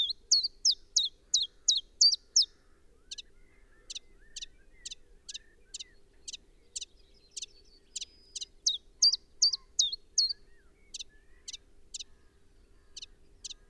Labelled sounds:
Common Chiffchaff (Phylloscopus collybita)
- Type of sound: song